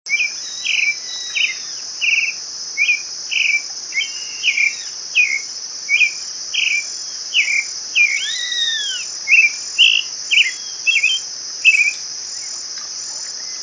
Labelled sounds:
Creamy-bellied Thrush (Turdus amaurochalinus)
- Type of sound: song
- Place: Reserva do Setor Sítio de Recreio Caraíbas-Goiânia, Goiás, Brazil
- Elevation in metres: 750
- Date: 2017-10-07 17:22